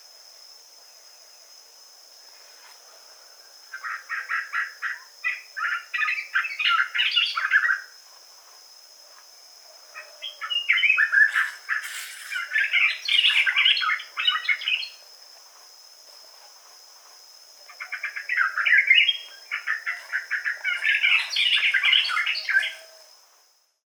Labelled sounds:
Little Greenbul (Eurillas virens)
- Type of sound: song